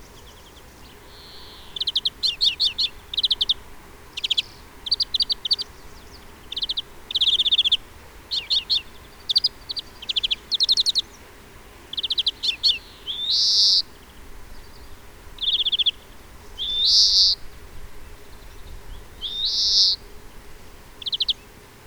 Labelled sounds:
European Greenfinch (Chloris chloris)
- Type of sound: song